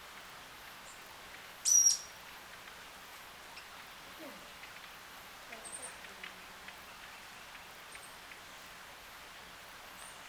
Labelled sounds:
Rufous-breasted Flycatcher (Leptopogon rufipectus)
- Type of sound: song